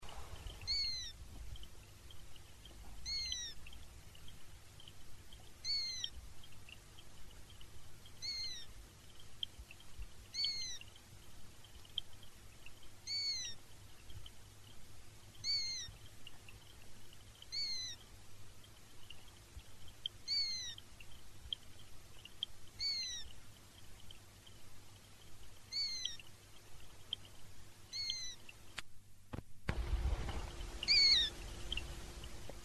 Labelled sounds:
Many-striped Canastero (Asthenes flammulata)
- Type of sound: call
- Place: Podocarpus National Park, Ecuador
- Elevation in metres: 3050
- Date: 2005-12-26 11:05